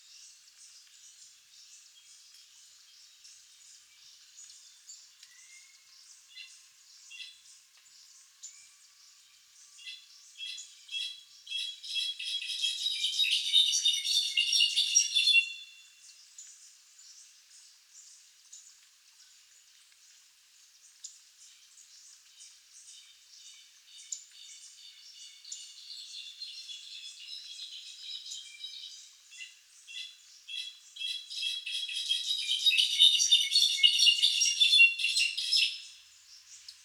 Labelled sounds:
Brown-backed Solitaire (Myadestes occidentalis)
- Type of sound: song